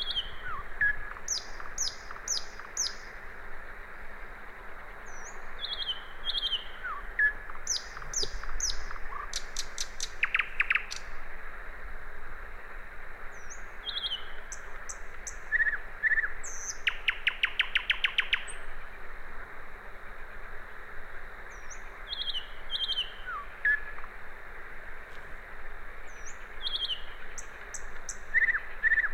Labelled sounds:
Thrush Nightingale (Luscinia luscinia)
- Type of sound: song